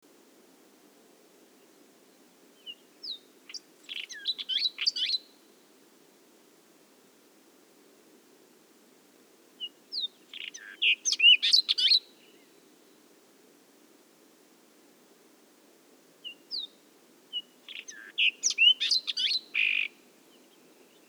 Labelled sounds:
White-throated Robin (Irania gutturalis)
- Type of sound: song
- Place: Gaziantep, Şahinbey, Gaziantep, Turkey
- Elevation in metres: 850
- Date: 2000-05-06 04:30
- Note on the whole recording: Night